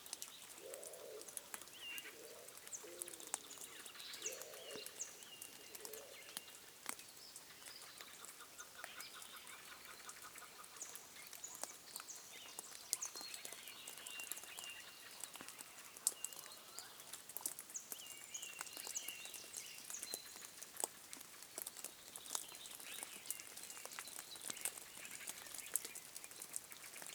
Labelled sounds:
White-winged Grosbeak (Mycerobas carnipes)
- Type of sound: call